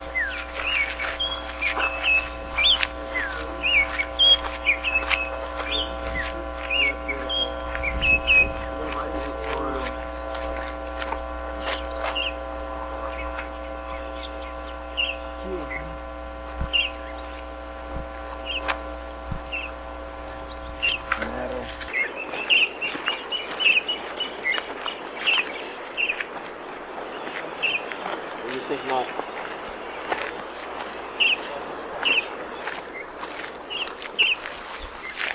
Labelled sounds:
White-edged Oriole (Icterus graceannae)
- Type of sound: song
- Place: Refugio de Vida Silvestre, Laquipampa, Peru
- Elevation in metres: 950
- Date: 2014-05-13 10:30